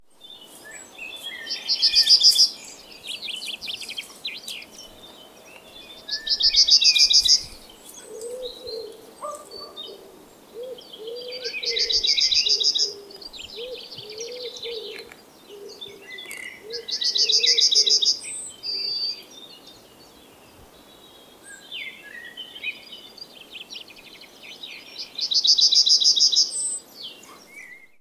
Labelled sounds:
Yellowhammer (Emberiza citrinella)
- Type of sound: song
- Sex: male
- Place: Guerlédan, Côtes-d'Armor, Bretagne, France
- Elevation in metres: 220
- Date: 2021-04-24 10:00